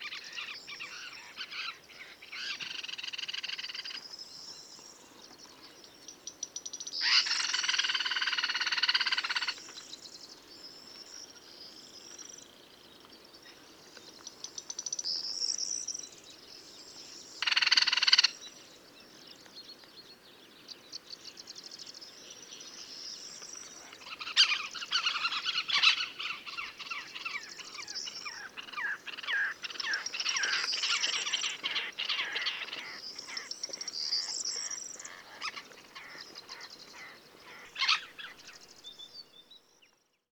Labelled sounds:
Great Spotted Cuckoo (Clamator glandarius)
- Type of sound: call